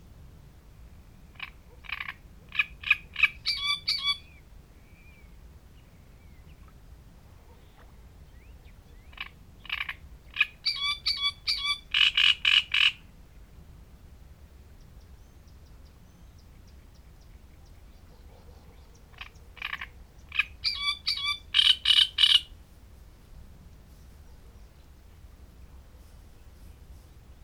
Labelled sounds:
Great Reed Warbler (Acrocephalus arundinaceus)
- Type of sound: song